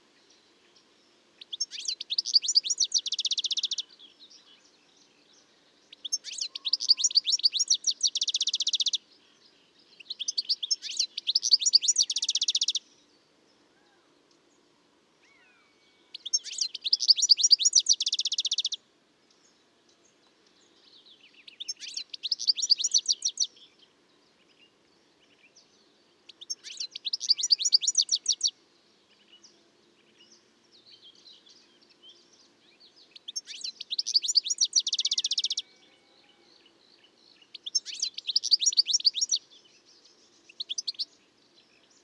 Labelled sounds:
European Goldfinch (Carduelis carduelis)
- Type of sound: song
- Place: Wageningen, Wageningen, Gelderland, Netherlands
- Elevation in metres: 10
- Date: 2017-06-17 05:30